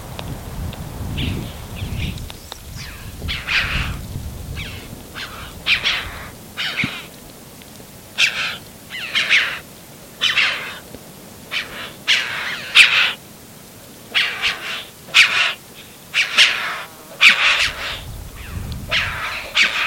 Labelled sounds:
Red-billed Chough (Pyrrhocorax pyrrhocorax)